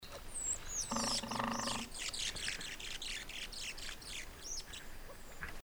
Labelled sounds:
California Towhee (Melozone crissalis)
- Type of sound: call, duet
- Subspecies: crissalis
- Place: Pinnacles National Park, San Benito, California, United States
- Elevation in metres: 300
- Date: 2010-08-08 09:22